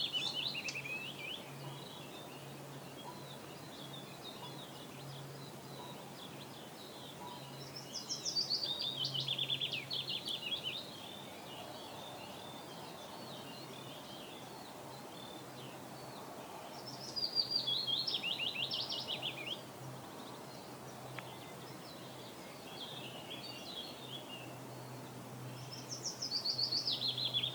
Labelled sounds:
Willow Warbler (Phylloscopus trochilus)
- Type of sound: song